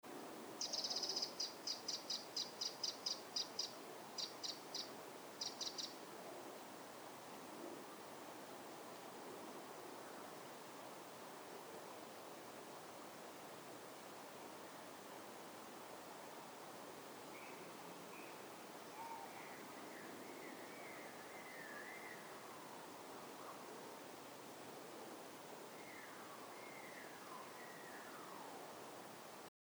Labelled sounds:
Eurasian Wren (Troglodytes troglodytes)
- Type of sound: call
- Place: Bobingen / Schwettinger -in Bayern, Germany
- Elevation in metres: 516
- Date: 2018-11-09